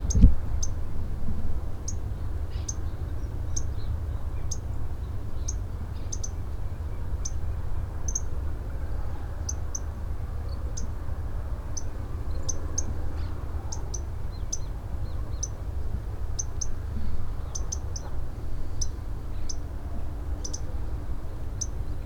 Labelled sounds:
Bay-capped Wren-Spinetail (Spartonoica maluroides)
- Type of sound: call
- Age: adult
- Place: Colón, Departamento Colón, Entre Ríos, Argentina
- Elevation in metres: 0
- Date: 2020-06-13 16:30